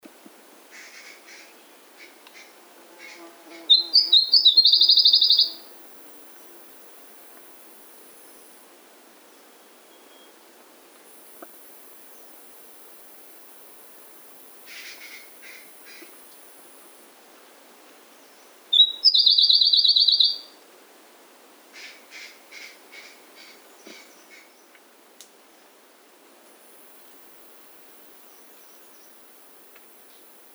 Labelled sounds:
White-spectacled Warbler (Phylloscopus intermedius)
- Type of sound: call, song
- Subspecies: zosterops
- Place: Mt Bidoup peak, Vietnam
- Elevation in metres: 2200
- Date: 2014-03-05 16:46